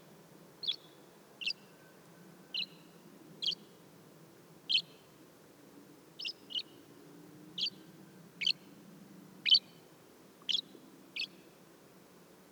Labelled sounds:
Great Grey Shrike (Lanius excubitor)